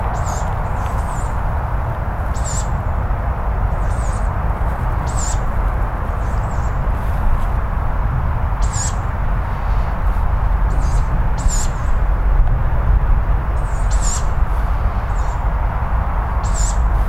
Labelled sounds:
Tawny Owl (Strix aluco)
- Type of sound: call
- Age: juvenile
- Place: Kungsholmen, Stockholm Municipality, Stockholms län, Sweden
- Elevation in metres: 30
- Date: 2020-03-20 18:30